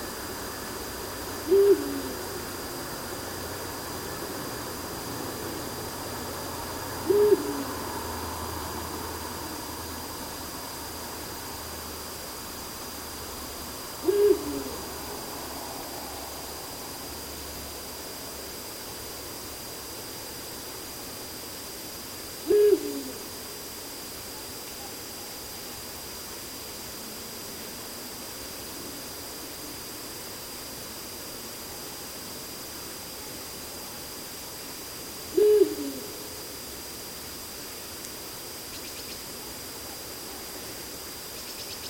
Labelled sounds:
Eurasian Eagle-Owl (Bubo bubo)
- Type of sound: song
- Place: Voreppe, France
- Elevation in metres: 250